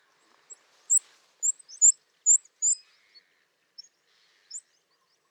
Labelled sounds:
Goldcrest (Regulus regulus)
- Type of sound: flight call
- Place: Baie d'Authie, France
- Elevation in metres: 0
- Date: 2020-10-18 07:30